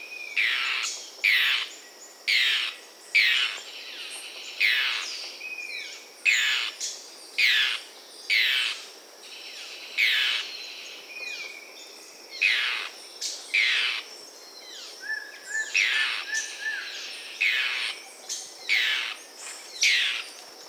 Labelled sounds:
Dusky-throated Antshrike (Thamnomanes ardesiacus)
- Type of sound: call
- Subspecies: ardesiacus
- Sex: male
- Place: Reserva Natural La Isla Escondida, Orito, Putumayo, Colombia
- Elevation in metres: 850
- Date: 2018-12-31 08:30
- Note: same ind. as XC449213